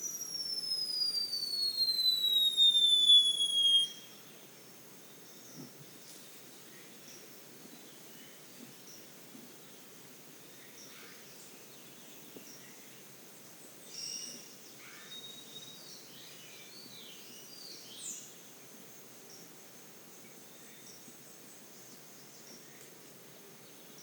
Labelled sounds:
Sharpbill (Oxyruncus cristatus)
- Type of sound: song